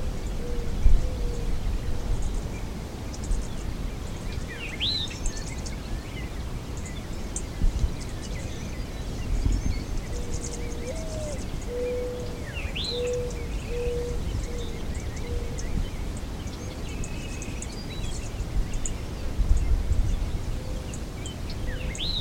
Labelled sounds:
White-eyed Vireo (Vireo griseus)
- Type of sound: song